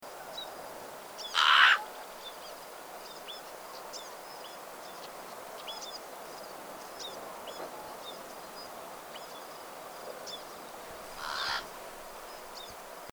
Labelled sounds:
White-necked Raven (Corvus albicollis)
- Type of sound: call
- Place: Rumphi, Northern Region, Malawi
- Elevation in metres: 2300
- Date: 2015-12-01 17:37